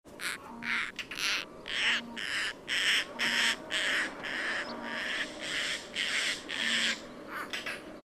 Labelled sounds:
European Roller (Coracias garrulus)
- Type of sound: flight call, song
- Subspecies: garrulus
- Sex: male
- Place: Poland
- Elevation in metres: 100
- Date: 2014-07-20 5:00
- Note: Call in aerial display - diving "roller" phase / " lapwing-like display" phase